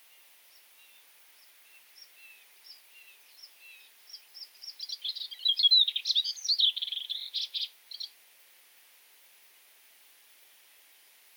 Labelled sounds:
Melodious Warbler (Hippolais polyglotta)
- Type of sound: song